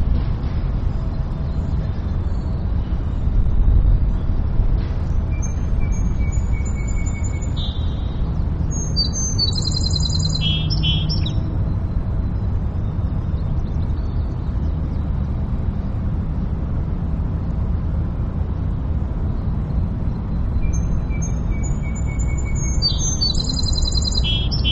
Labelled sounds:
Song Sparrow (Melospiza melodia)
- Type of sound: song